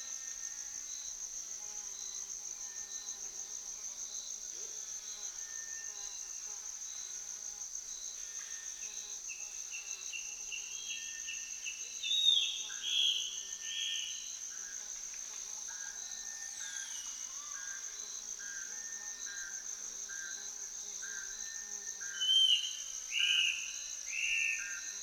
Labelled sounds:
Black-spotted Bare-eye (Phlegopsis nigromaculata)